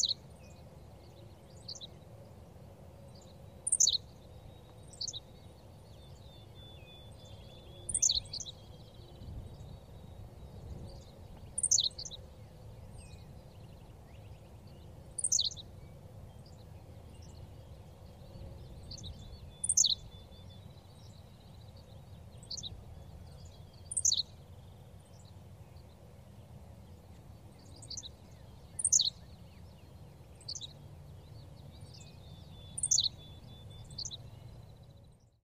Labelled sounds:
Henslow's Sparrow (Centronyx henslowii)
- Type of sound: song